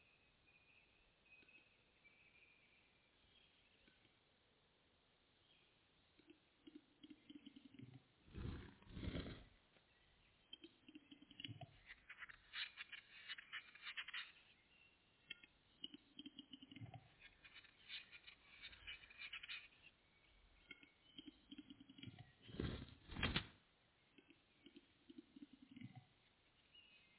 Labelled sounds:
Western Capercaillie (Tetrao urogallus)
- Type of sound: song
- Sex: male
- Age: adult
- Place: Protected species, locality unspecified, Sweden
- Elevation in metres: 57
- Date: 2021-04-20 07:00
- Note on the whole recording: Recorded with audiomoth